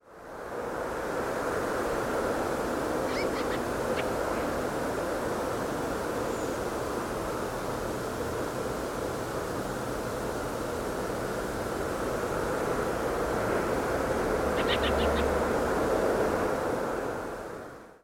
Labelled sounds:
Fieldfare (Turdus pilaris)
- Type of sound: nocturnal flight call
- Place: Ireland (near Dublin), Dun Laoghaire-Rathdown, County Dublin, Ireland
- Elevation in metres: 50
- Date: 2021-11-13 21:15